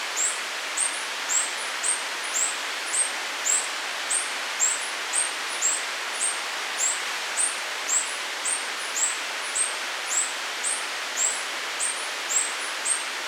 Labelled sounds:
Tawny-bellied Hermit (Phaethornis syrmatophorus)
- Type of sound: song